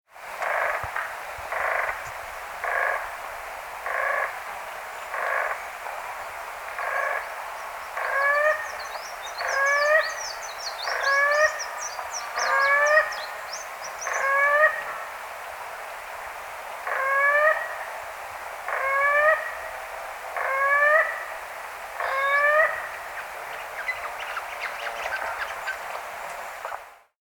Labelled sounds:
Black-billed Mountain Toucan (Andigena nigrirostris)
- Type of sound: call
- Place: Parque Nacional Chingazo, Cundinamarca, Colombia
- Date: 2010-01-09 07:15